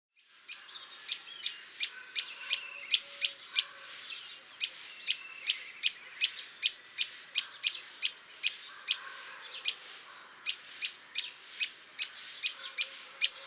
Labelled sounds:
Common Tailorbird (Orthotomus sutorius)
- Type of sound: call
- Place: Jodhpur, Jodhpur, Rajasthan, India
- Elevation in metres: 220
- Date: 2019-02-24 07:00